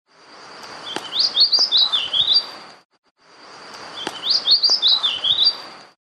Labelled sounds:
Brown-capped Vireo (Vireo leucophrys)
- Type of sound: song
- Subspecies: josephae
- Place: Finca El Cristal, Cajanuma, Loja, Ecuador
- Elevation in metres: 2000
- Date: 2017-05-17 07:00